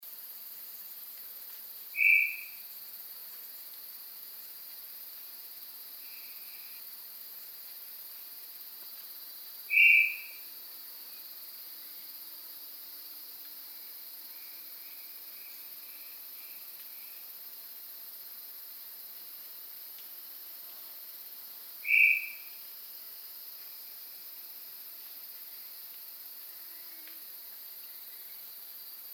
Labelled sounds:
Brown Tinamou (Crypturellus obsoletus)
- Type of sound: call, song
- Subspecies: obsoletus
- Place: Boraceia Biological Station, SP state, Brazil
- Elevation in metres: 825
- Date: 2000-04-05 09:22